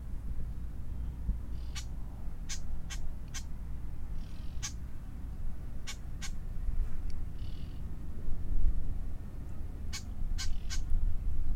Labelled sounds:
Eurasian Reed Warbler (Acrocephalus scirpaceus)
- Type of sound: call